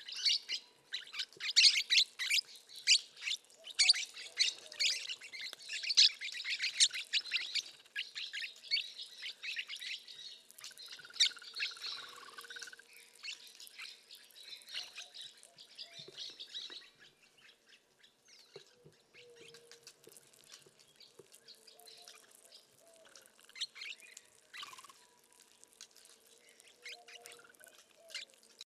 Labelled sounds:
Mexican Parrotlet (Forpus cyanopygius)
- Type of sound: call